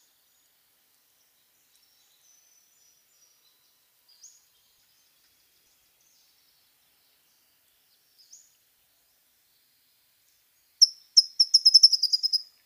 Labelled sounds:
California Towhee (Melozone crissalis)
- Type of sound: song